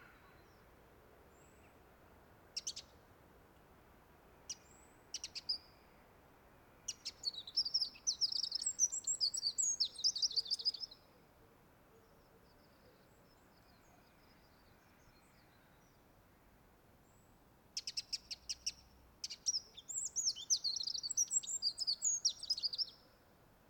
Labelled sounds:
Eurasian Wren (Troglodytes troglodytes)
- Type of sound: song